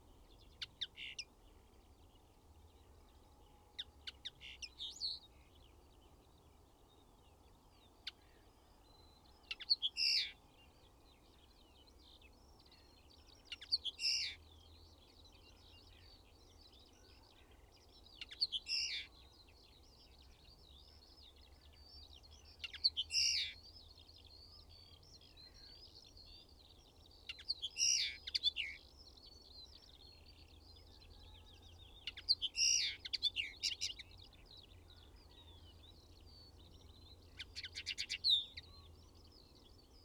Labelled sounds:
Common Linnet (Linaria cannabina)
- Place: Tournan en Brie, Seine-et-Marne, Île-de-France, France
- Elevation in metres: 110
- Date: 2022-04-18 07:20
- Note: No modification except a low cut filter. Hedge between grass fields